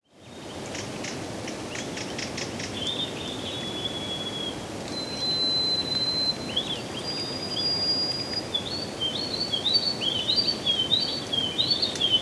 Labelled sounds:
Hume's Bush Warbler (Horornis brunnescens)
- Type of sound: call, song
- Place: near Ghopte, Bagmati, Central Region, Nepal
- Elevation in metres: 3400
- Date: 2023-03-08 08:30